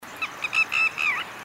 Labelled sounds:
Red-wattled Lapwing (Vanellus indicus)
- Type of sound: call
- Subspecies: indicus
- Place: Sultanpur Bird Sanctuary, India
- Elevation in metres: 220
- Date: 2012-11-02 13:30